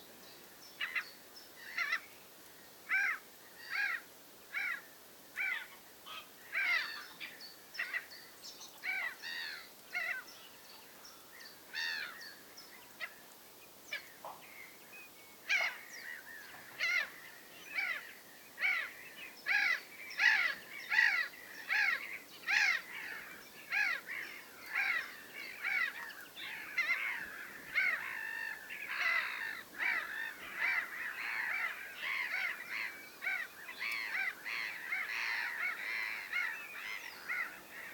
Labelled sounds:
Black-headed Gull (Chroicocephalus ridibundus)
- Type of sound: flight call